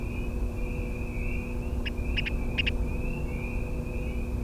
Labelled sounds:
Virginia Rail (Rallus limicola)
- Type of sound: song
- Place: Township Of Cavan Monaghan (near Millbrook), Peterborough County, Ontario, Canada
- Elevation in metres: 260
- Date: 2022-04-15 01:30
- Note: "Kidddick" series at night, probably calling from my pond (audio captured during NFC monitoring)